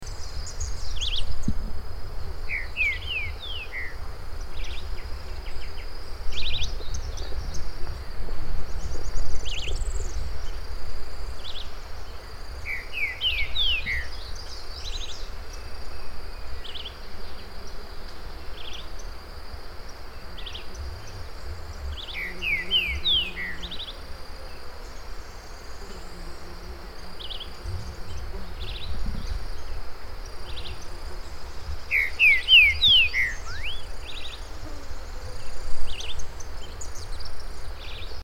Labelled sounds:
Green-winged Saltator (Saltator similis)
- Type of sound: song
- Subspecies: similis
- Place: Forestal Belga (Cruce Caballero), San Pedro, Misiones, Argentina
- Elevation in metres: 420
- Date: 2019-10-11 10:00
- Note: BLL515-05 "AVES ARGENTINAS/AOP Inventario Fauna"